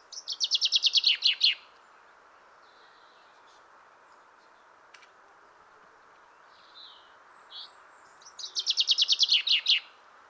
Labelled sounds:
Common Chaffinch (Fringilla coelebs)